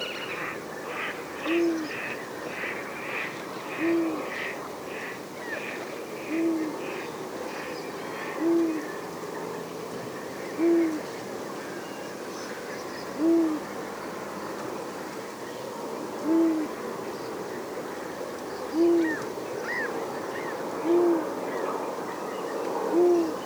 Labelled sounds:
Long-eared Owl (Asio otus)
- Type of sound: song
- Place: Arrondissement des Sables-d'Olonne (near La Barre-de-Monts), Vendée, Pays de la Loire, le Champ Fourny, France
- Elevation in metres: 0
- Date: 2021-04-20 19:24